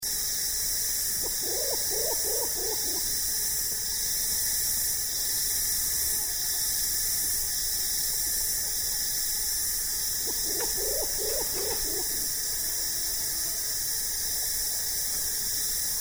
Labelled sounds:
Green Imperial Pigeon (Ducula aenea)
- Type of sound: song
- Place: north of Kawalu, Peleng (site 1), Indonesia
- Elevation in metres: 50
- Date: 2011-06-25 08:30